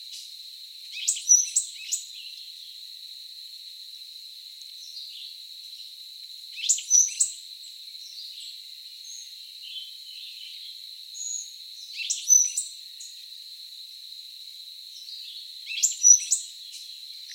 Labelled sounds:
Olive-backed Euphonia (Euphonia gouldi)
- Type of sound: song
- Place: Calakmul Municipality, Campeche, Mexico
- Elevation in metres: 190
- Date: 2016-08-18 08:00